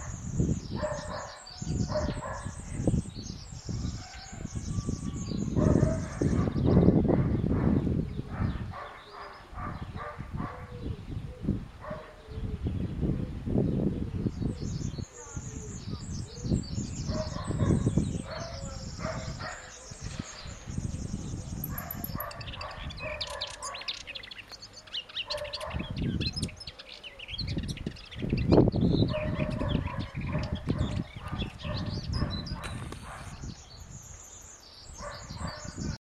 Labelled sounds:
Lesser Whitethroat (Curruca curruca)
- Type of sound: song